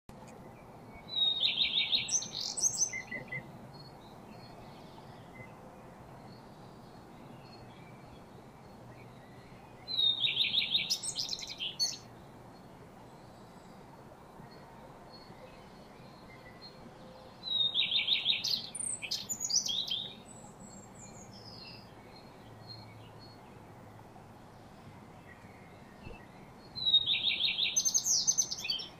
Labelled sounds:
Common Redstart (Phoenicurus phoenicurus)
- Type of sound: song
- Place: Dahme-Spreewald ( Friedrichshof), Brandenburg, Germany
- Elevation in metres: 40
- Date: 2016-04-19 05:25